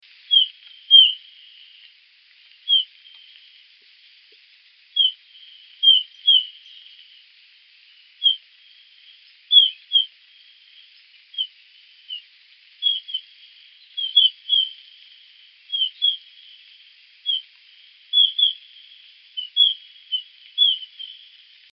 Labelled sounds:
Biak White-eye (Zosterops mysorensis)
- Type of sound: call
- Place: Biak Island, Indonesia
- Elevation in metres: 30
- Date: 2009-07-20